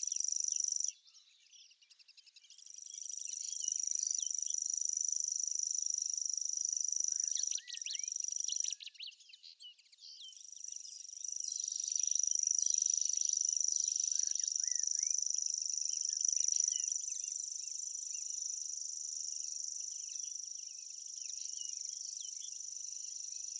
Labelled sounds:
Common Grasshopper Warbler (Locustella naevia)
- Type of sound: song